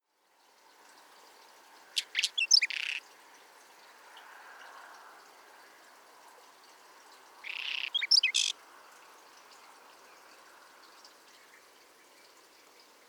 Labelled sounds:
Whinchat (Saxicola rubetra)
- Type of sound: song
- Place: Reipå, Meløy, Nordland, Norway
- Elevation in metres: 10
- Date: 2021-06-07 21:10
- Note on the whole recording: Singing gently and leisurely at close distance. 2e Whinchat nearby